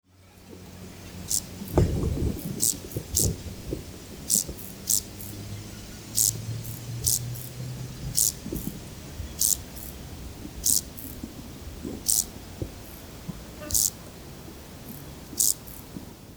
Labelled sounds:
Field Grasshopper (Chorthippus brunneus)
- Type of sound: calling song
- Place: Arrondissement de Florac (near Cans-et-Cévennes), Lozère, Occitanie, France
- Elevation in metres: 600
- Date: 2022-08-01